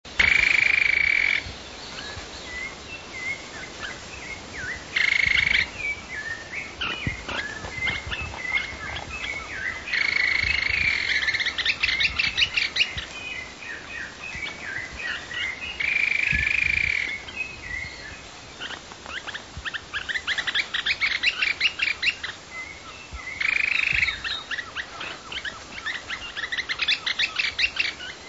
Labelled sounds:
Yellow Tyrannulet (Capsiempis flaveola)
- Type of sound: song
- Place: Caraca Monastery, Minas Gerais, Brazil
- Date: 1993-09-22